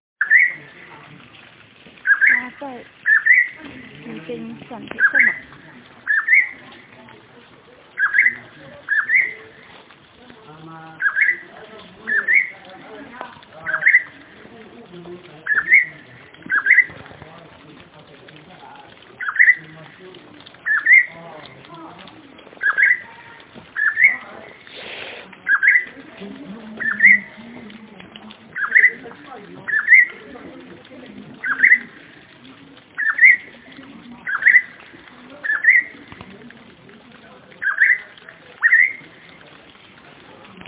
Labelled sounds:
Grey-sided Scimitar Babbler (Erythrogenys swinhoei)
- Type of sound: call, song
- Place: Guangzhou, Guangdong, China
- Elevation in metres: 130
- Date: 2014-05-06 13:00
- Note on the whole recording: 在天鹿湖山顶听到的